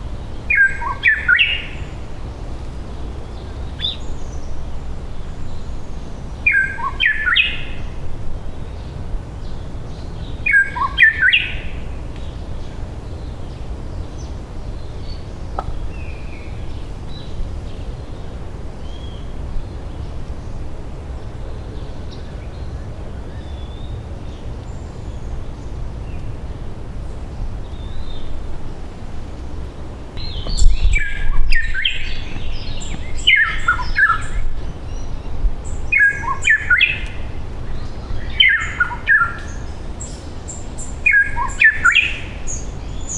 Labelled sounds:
Rosy Thrush-tanager (Rhodinocichla rosea)
- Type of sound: song